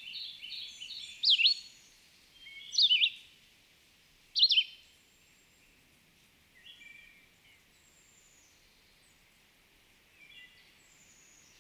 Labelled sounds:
Red-eyed Vireo (Vireo olivaceus)
- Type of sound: song